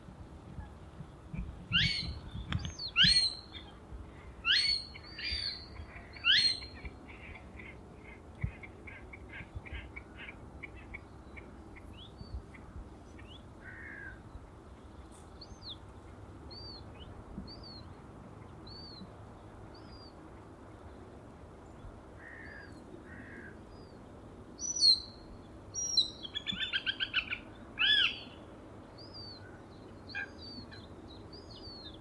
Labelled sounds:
Western Marsh Harrier (Circus aeruginosus)
- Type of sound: call, song
- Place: Provaglio d'Iseo, Province of Brescia, Lombardy, Italy
- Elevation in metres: 200
- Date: 2022-03-18 10:30